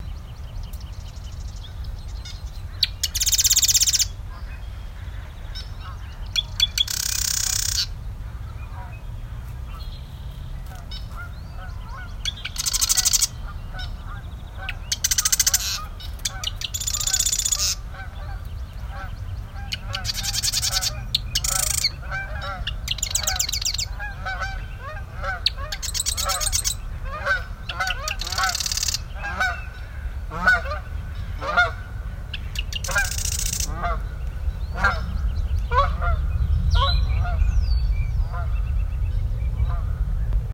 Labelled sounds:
Marsh Wren (Cistothorus palustris)
- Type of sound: song
- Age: adult
- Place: Magnuson Park Frog Ponds, Washington, United States
- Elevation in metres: 10
- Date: 2018-03-18 07:30
- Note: Recorded with Voice Memos on iPhone7, normalized to -3dB and converted to mp3. Beginning and end trimmed to remove noises by the recordist but otherwise no modifications. Bird was singing while clinging to cattails in wetlands